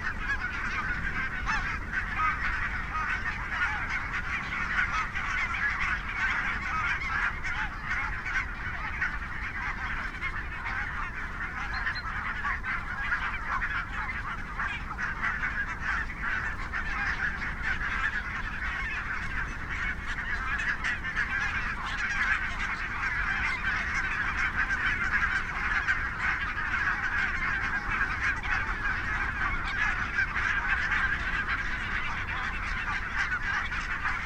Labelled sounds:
Barnacle Goose (Branta leucopsis)